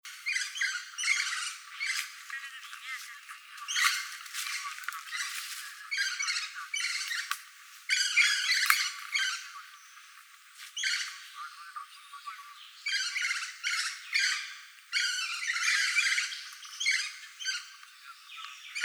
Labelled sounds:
Great Slaty Woodpecker (Mulleripicus pulverulentus)
- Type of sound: call
- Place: St. Paul's Subterranean national park, Palawan, Philippines
- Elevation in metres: 50
- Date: 2019-10-03 08:30